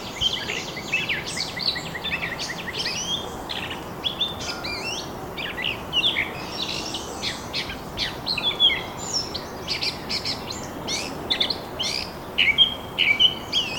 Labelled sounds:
Grey Catbird (Dumetella carolinensis)
- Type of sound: song